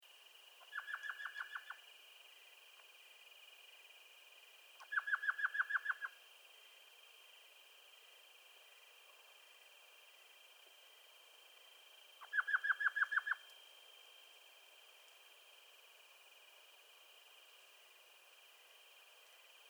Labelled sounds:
Elf Owl (Micrathene whitneyi)
- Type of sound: song
- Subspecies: whitneyi
- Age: adult
- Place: Portal, Arizona, United States
- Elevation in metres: 1400
- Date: 2020-05-12 21:12
- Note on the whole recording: interval shortened at 3:58; not seen; from inside mesquites